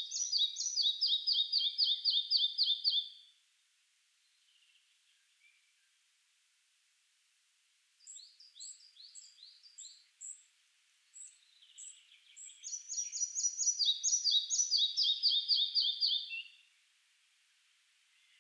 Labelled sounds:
Red-breasted Flycatcher (Ficedula parva)
- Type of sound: song